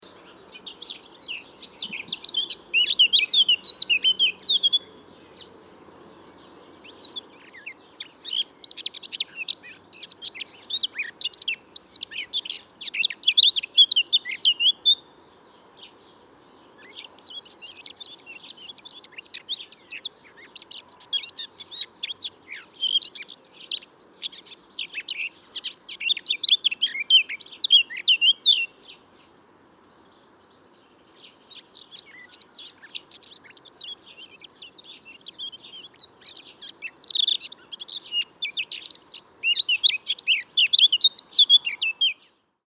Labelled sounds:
Eurasian Blackcap (Sylvia atricapilla)
- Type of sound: song
- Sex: male
- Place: Til-Châtel, Côte-d'Or, Burgundy, France
- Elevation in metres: 260
- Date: 2017-04-16 16:30